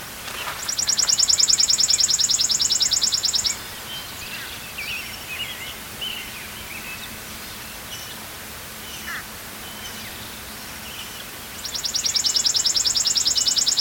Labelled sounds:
Chipping Sparrow (Spizella passerina)
- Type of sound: song
- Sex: male
- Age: adult
- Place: Sandy Hook, Monmouth Co., NJ, United States
- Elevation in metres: 0
- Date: 2020-05-15 07:00